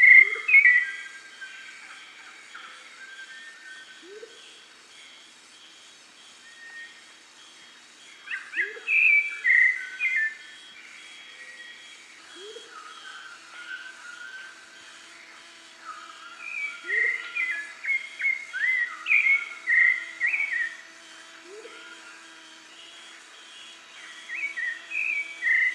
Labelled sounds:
Hauxwell's Thrush (Turdus hauxwelli)
- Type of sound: song